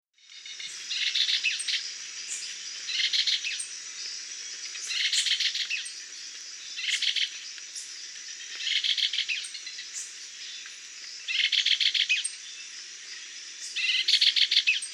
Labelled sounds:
Spot-crowned Euphonia (Euphonia imitans)
- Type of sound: song
- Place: Esquinas lodge, Piedras Blancas NP, Puntarenas, Costa Rica
- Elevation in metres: 100
- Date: 2010-03-20 17:00